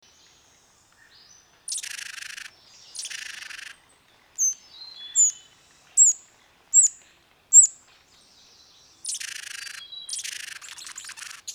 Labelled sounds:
Amethyst-throated Mountaingem (Lampornis amethystinus)
- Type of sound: song
- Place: Volcan Nieve, Jalisco, Mexico
- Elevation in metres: 3000
- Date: 2016-06-10 06:45
- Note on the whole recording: 'seet song' and complex song from the same bird as in XC330582. The bird would occasionally fly out from its song perch, but soon return and resume singing